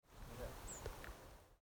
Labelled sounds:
Olive-backed Pipit (Anthus hodgsoni)
- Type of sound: call
- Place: Björn, Uppland, Sweden
- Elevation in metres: 0
- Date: 2019-09-29 08:55